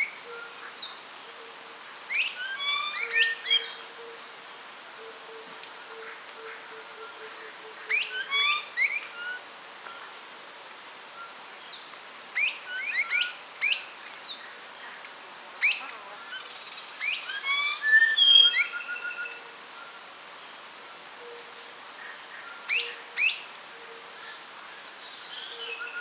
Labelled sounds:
Dark-backed Weaver (Ploceus bicolor)
- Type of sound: song